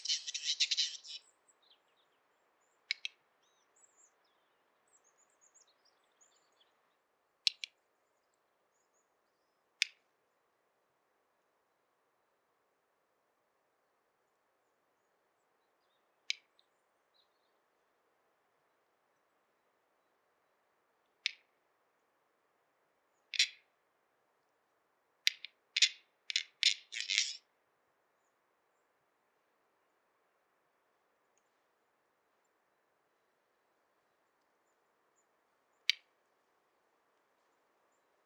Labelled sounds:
Western Capercaillie (Tetrao urogallus)
- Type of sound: song